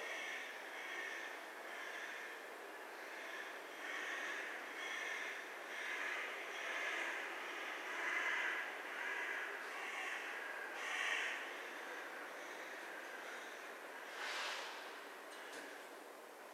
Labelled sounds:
Hooded Crow (Corvus cornix)